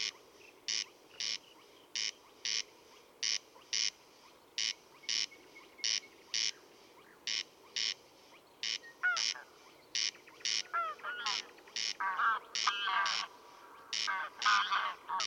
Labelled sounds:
Corn Crake (Crex crex)
- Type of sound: song